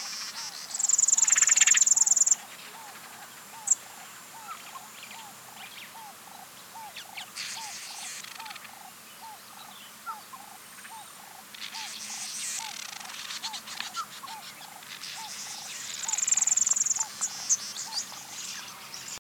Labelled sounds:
Fire-fronted Bishop (Euplectes diadematus)
- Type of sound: song